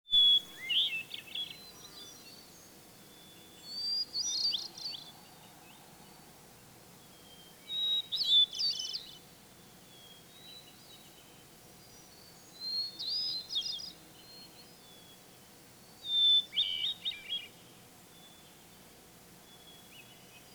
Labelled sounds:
Hermit Thrush (Catharus guttatus)
- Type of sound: song
- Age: adult
- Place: Cypress regional park near Yew Lake, British Columbia, Canada
- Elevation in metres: 1000
- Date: 1992-06-25 09:00
- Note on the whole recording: Stereo with 2 Sennheiser mics and analog tape deck